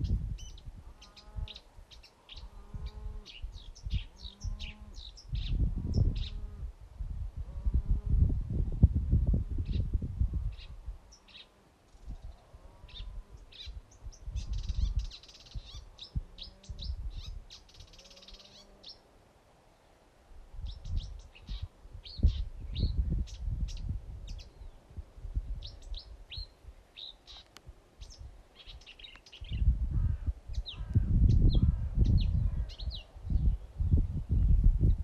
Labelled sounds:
Marsh Warbler (Acrocephalus palustris)
- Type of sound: song